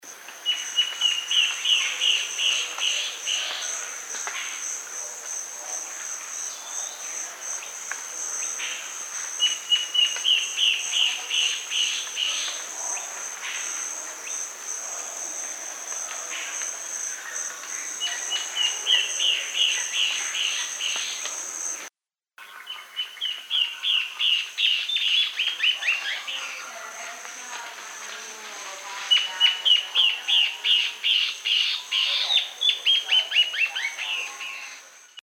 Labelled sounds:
Imeri Warbling Antbird (Hypocnemis flavescens)
- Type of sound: duet, song
- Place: Rio Negro. Remanso, Brazil
- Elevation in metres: 20
- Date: 2002-09-01 16:00
- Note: Terra firme forest. Remanso lies in the no-man's-land between the ranges of Hypocnemis cantator and H. flavescens given in Isler et al. (2007). In this recording the male loudsong decelerates which is the criterion in the paper for distinguishing flavescens from cantator